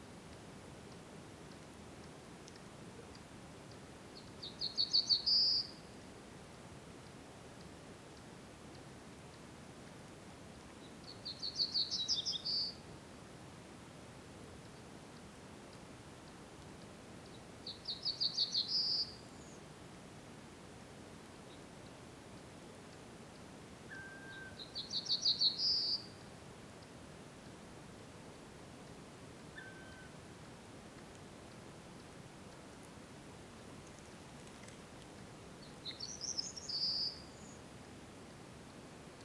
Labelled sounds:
Yellowhammer (Emberiza citrinella)
- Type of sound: song
- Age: adult
- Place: Kõima, Pärnu City, Pärnu County, Estonia
- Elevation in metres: 30
- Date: 2024-03-19 10:00
- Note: Noise reduction, amplification